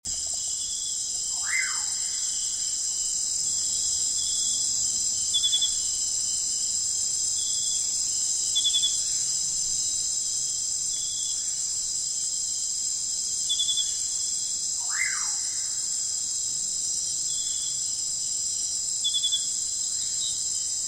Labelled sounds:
Pauraque (Nyctidromus albicollis)
- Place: PNN Chiribiquete, cunaré- Amú, Colombia
- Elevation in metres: 350
- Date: 2001-01-02